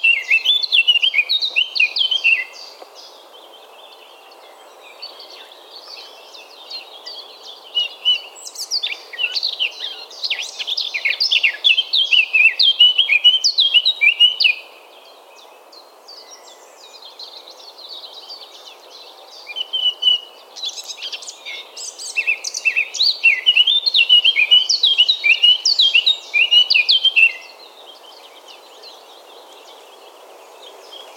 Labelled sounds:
Eurasian Blackcap (Sylvia atricapilla)
- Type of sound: song